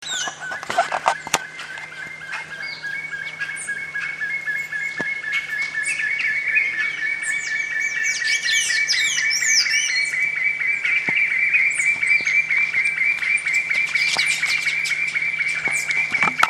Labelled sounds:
Black-fronted Nunbird (Monasa nigrifrons)
- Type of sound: song
- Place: Sede campestre da ADUFG, Hidrolândia, Goiás, Brazil
- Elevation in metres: 750
- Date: 2017-07-13 08:10